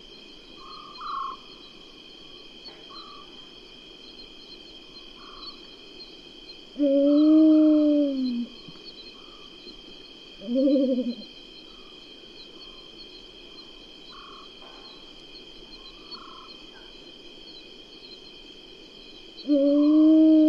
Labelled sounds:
Arabian Eagle-Owl (Bubo milesi)
- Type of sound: song